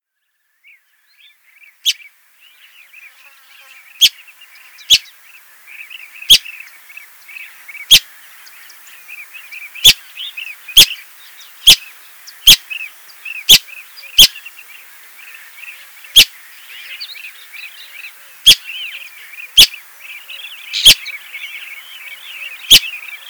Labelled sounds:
Village Weaver (Ploceus cucullatus)
- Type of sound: call
- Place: Ille de Jata, Guinea-Bissau
- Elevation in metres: 0
- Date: 2020-01-18 18:01
- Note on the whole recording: loose flock of about 60 birds